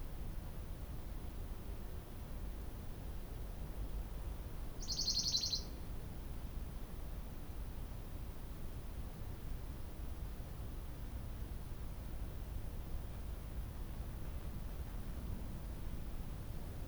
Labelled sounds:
Western Bonelli's Warbler (Phylloscopus bonelli)
- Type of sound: song